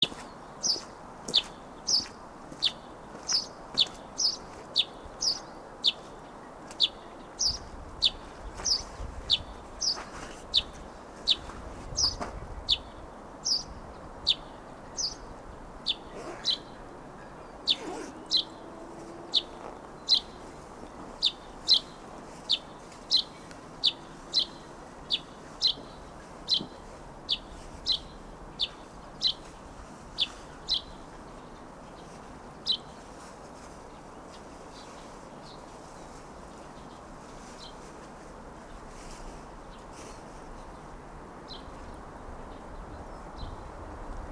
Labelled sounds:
Eurasian Tree Sparrow (Passer montanus)
- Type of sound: song
- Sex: male
- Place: Viktoriya, gorod Cheboksary, Chuvashia, Russian Federation
- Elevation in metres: 120
- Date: 2021-04-03 10:00